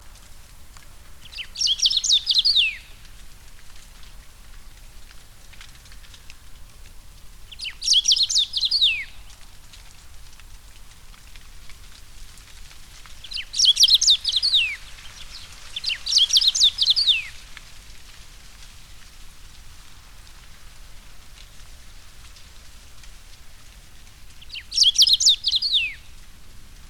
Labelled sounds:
Black-throated Saltator (Saltatricula atricollis)
- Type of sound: song
- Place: Chapada dos Guimaraes, Mato Grosso, Brazil
- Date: 2005-07-19 07:00
- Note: ID certainty 100%. (Archiv. tape 371 side A track 25 seq. A)